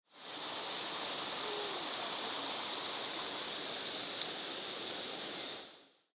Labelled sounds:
Stripe-tailed Hummingbird (Eupherusa eximia)
- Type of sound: flight call
- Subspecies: egregia
- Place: San Gerardo de Dota, San Jose, Costa Rica
- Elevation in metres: 2185
- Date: 2010-02-16 16:45
- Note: Given while foraging at flowers beside the road. I tried to filter down the river noise